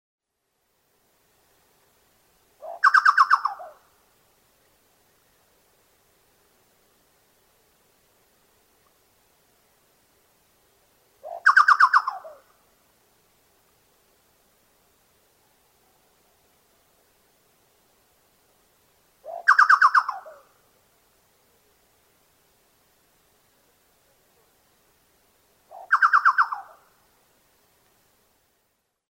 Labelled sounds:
Chucao Tapaculo (Scelorchilus rubecula)
- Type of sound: Song
- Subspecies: rubecula
- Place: Parque Nacional Lanin (Termas de Epulaufquen), Neuquen, Argentina
- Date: 2002-01-24